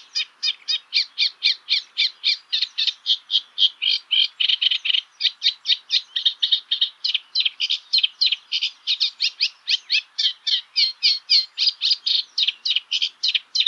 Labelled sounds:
Eurasian Reed Warbler (Acrocephalus scirpaceus)
- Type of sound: song